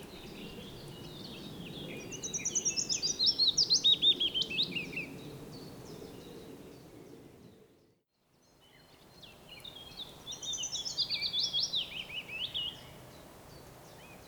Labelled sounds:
Willow Warbler (Phylloscopus trochilus)
- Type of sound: song